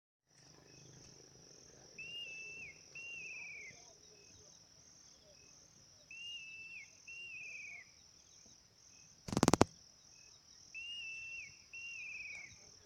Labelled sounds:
Montane Nightjar (Caprimulgus poliocephalus)
- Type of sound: song
- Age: adult
- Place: Kerugoya, Central, Kirinyaga County, Kenya
- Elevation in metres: 1800
- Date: 2022-06-02
- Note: recorded in the early morning by chege Zachariah